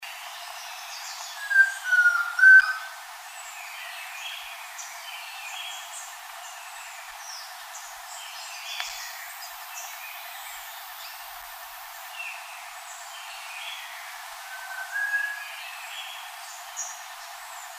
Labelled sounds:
Chestnut-crowned Antpitta (Grallaria ruficapilla)
- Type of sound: song
- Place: R. N. Rio Blanco, Caldas, Colombia
- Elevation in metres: 2450
- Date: 2007-05-28 08:45